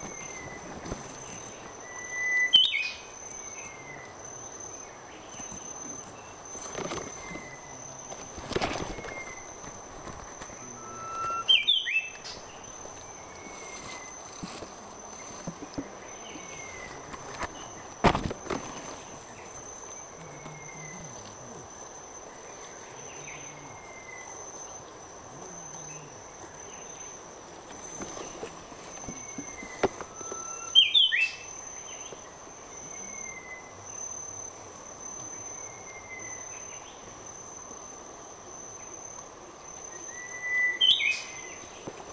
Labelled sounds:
Fiji Bush Warbler (Horornis ruficapilla)
- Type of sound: call